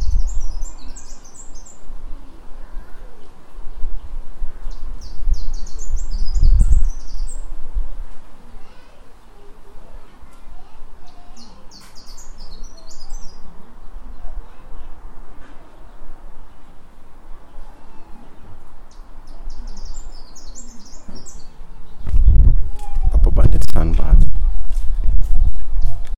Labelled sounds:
Purple-banded Sunbird (Cinnyris bifasciatus)